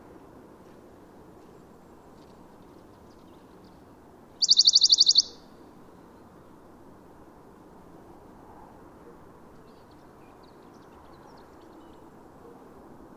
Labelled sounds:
Western Bonelli's Warbler (Phylloscopus bonelli)
- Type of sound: song